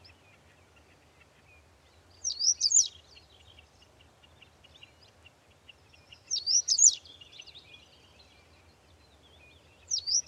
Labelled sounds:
Citrine Wagtail (Motacilla citreola)
- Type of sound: song